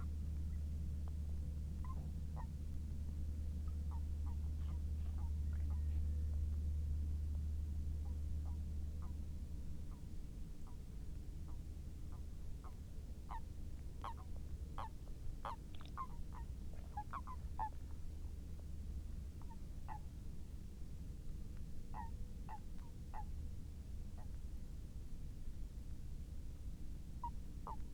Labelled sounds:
Common Toad (Bufo bufo)
- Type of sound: advertisement call